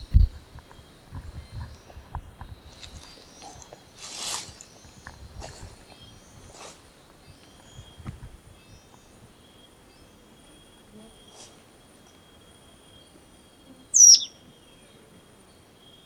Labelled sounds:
Greenish Elaenia (Myiopagis viridicata)
- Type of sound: call